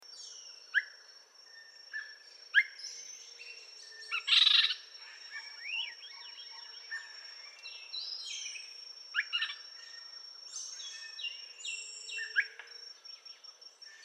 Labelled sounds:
Swainson's Thrush (Catharus ustulatus)
- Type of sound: call, song
- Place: Tecuitata (pueblo), Nayarit, Mexico
- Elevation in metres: 500
- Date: 2019-04-28 07:02
- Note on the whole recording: calls, a brief snatch of song near the start (0:05), and an excited interaction call after 0:04 (wee-churr of Pieplow) (winter territory?); ustulatus group, migrants or wintering bird(s); not seen at this time, but seen here in general this morning; calls interspersed with W-t Thrush calls